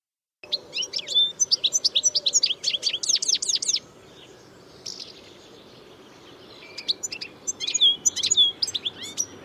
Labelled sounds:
European Goldfinch (Carduelis carduelis)
- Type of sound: song
- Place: Havraníky, Southern Moravia, Czech Republic
- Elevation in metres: 300
- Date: 2009-06-03 06:16